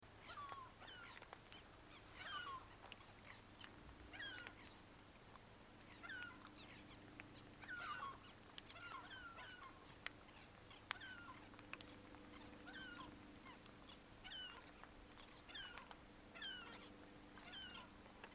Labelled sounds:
Kelp Gull (Larus dominicanus)
- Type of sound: flight call
- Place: Kaiaua, Auckland, New Zealand
- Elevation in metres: 0
- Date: 2013-12-02 14:00
- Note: A flock of birds flying over water